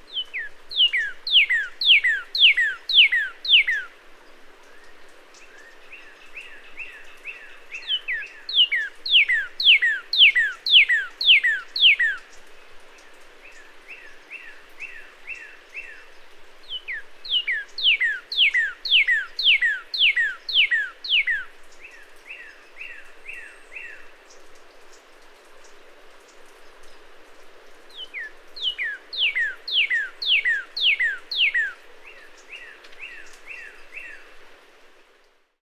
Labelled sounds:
Northern Cardinal (Cardinalis cardinalis)
- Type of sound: song